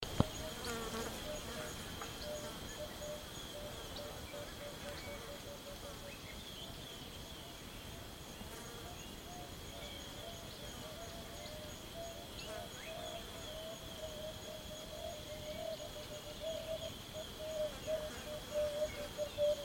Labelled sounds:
Emerald-spotted Wood Dove (Turtur chalcospilos)
- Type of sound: song
- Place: Brindavan River Camp, Zambezi River, Zambia
- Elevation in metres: 360
- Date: 2012-12-30 08:00
- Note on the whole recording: Very common, several individuals can be heard standing from one location